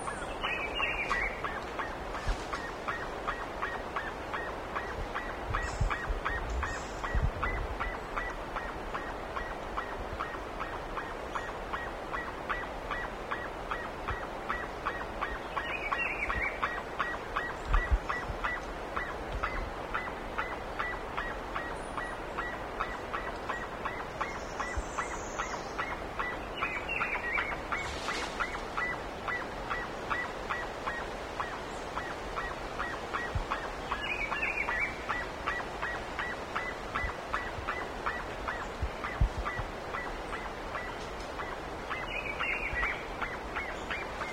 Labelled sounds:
Cauca Guan (Penelope perspicax)
- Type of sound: call